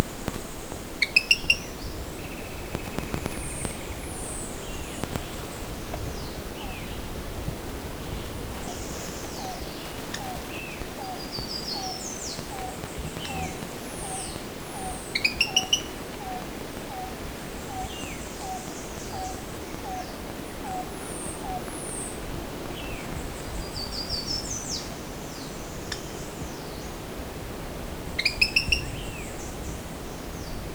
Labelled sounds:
Buff-breasted Tody-Tyrant (Hemitriccus mirandae)
- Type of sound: call, song
- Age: adult
- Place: Guaramiranga, Ceará, Brazil
- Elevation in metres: 1000
- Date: 2023-02-19 07:30